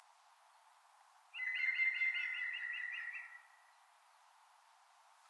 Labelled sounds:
European Green Woodpecker (Picus viridis)
- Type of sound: song
- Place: Dahme-Spreewald (near Heidesee), Brandenburg, Germany
- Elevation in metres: 40
- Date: 2020-01-09 08:12